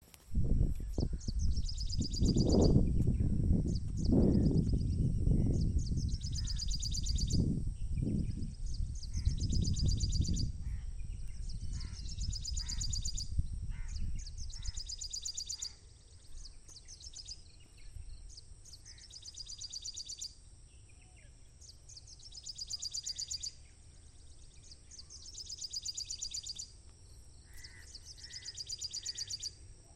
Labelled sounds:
Grey-breasted Prinia (Prinia hodgsonii)
- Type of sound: call
- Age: adult
- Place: Karnataka, India
- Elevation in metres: 22
- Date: 2019-11-25 01:30